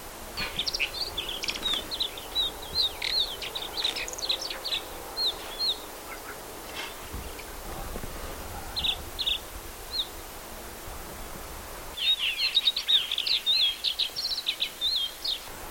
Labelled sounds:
Alpine Accentor (Prunella collaris)
- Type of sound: song
- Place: Kanda Shan Pass, Qinghai, China
- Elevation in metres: 4300
- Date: 2014-07-07 10:00